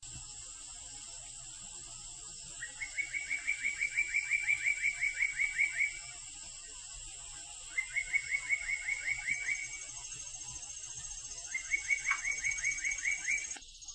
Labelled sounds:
Bright-rumped Attila (Attila spadiceus)
- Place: Camp Site Sepriato2, Cusco, coordinates-11.49, -72.47, Peru
- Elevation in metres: 400
- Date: 2007-07-20 10:00
- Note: Songs or calls of one Attila. Recorded in our first campsite. Tall forest with Guadua bamboo. Identified by Dan Lane. Apparently far less abundant than Attila bolivianus